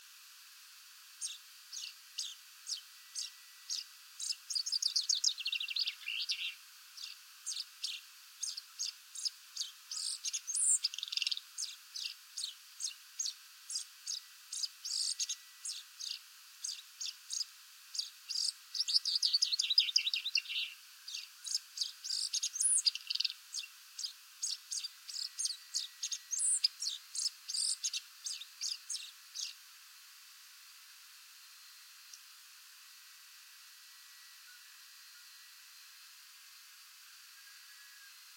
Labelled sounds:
Common Chaffinch (Fringilla coelebs)
- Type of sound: song, plastic song
- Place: Straumsbukta SNI, Norway
- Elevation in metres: 10
- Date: 2019-04-07 06:00